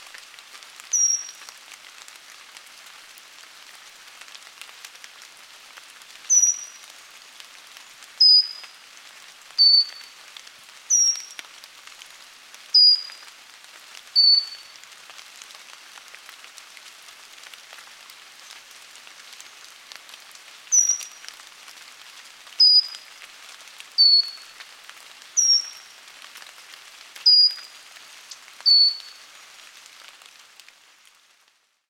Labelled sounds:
Pygmy Cupwing (Pnoepyga pusilla)
- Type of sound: song